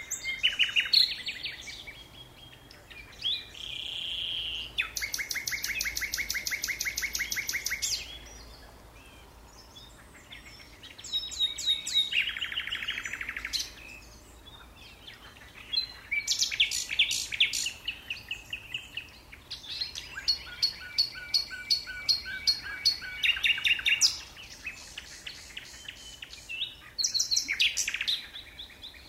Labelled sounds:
Common Nightingale (Luscinia megarhynchos)
- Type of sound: call